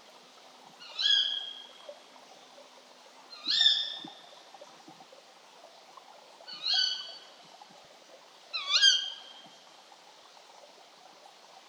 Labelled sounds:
Tawny Owl (Strix aluco)